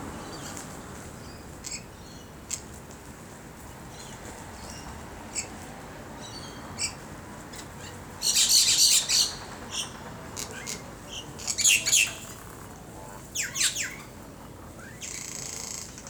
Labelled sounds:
Common Myna (Acridotheres tristis)
- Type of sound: song